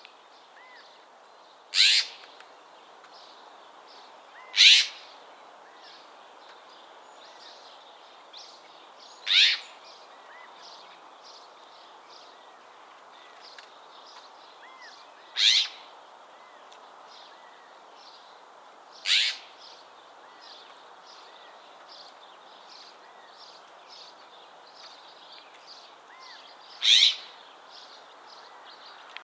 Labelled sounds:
California Scrub Jay (Aphelocoma californica)
- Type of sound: call
- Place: Rancho San Rafael, Washoe County, Reno, Nevada, United States
- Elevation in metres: 1400
- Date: 2017-05-19 05:59
- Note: A California Scrub-Jay along Keystone Road